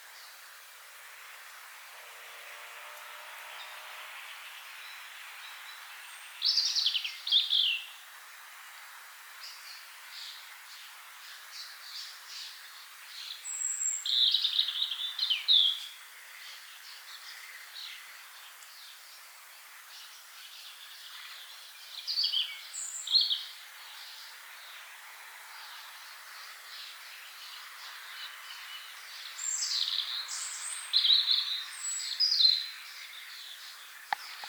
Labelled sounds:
European Robin (Erithacus rubecula)
- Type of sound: song